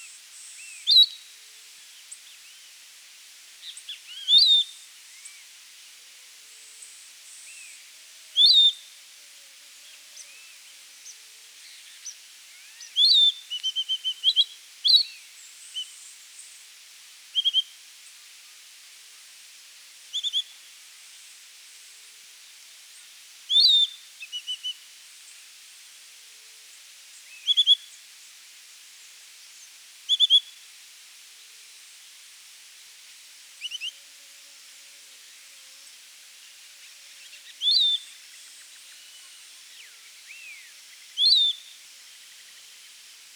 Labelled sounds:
Piratic Flycatcher (Legatus leucophaius)